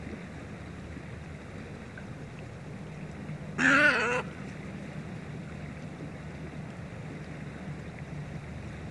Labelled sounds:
Little Egret (Egretta garzetta)
- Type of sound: flight call
- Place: Derrynafinnia, County Cork, Ireland
- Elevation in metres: 0
- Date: 2022-10-11 07:30